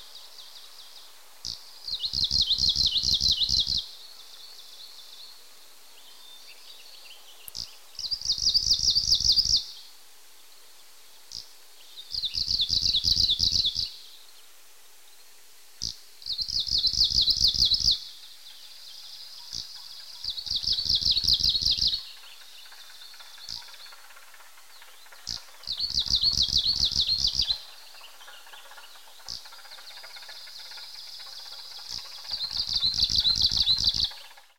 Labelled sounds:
Kamchatka Leaf Warbler (Phylloscopus examinandus)